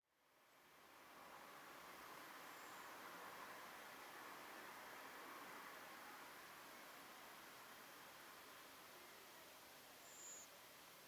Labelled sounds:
Redwing (Turdus iliacus)
- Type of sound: nocturnal flight call
- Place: Baix Ebre (near L'Ametlla de Mar), Tarragona, Catalunya, Spain
- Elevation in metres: 20
- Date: 2022-10-19 22:00